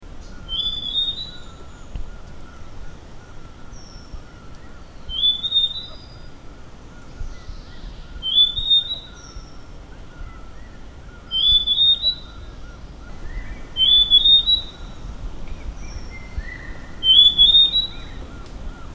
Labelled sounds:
Large Niltava (Niltava grandis)
- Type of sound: song
- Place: Eaglenest Wildlife Sanctuary, Arunachal Pradesh, India
- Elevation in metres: 1600
- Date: 2012-04-24 10:10
- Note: Natural calls. Seen well, calling from mid storey in good forest